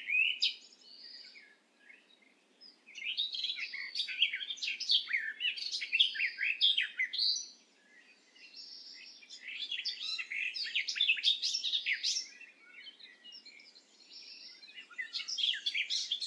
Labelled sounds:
Garden Warbler (Sylvia borin)
- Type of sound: song